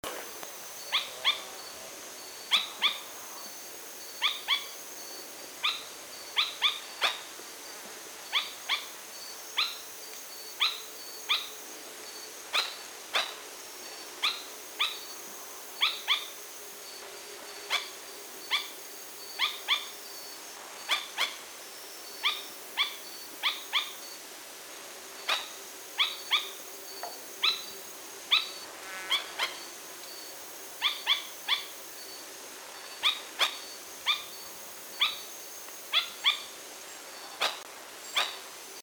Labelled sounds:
Pale-bellied Tyrant-Manakin (Neopelma pallescens)
- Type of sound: call
- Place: Comodoro, Mato Grosso, Brazil
- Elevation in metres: 550
- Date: 2003-04-01 17:28
- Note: campinarana